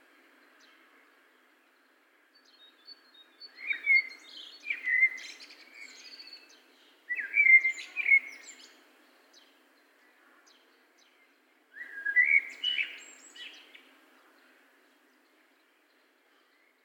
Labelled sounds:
Common Blackbird (Turdus merula)